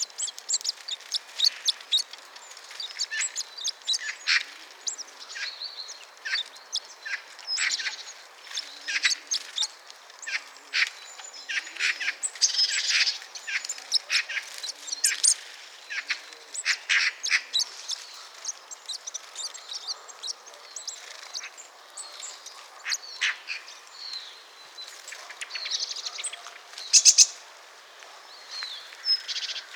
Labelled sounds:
Eurasian Blue Tit (Cyanistes caeruleus)